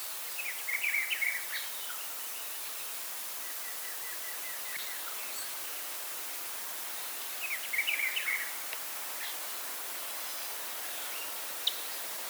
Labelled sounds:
Rufous-browed Peppershrike (Cyclarhis gujanensis)
- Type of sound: song